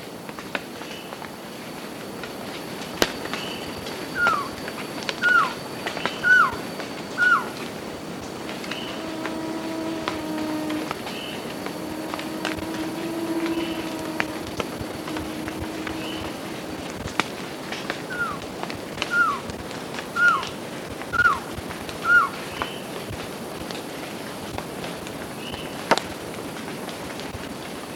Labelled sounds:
Masked Trogon (Trogon personatus)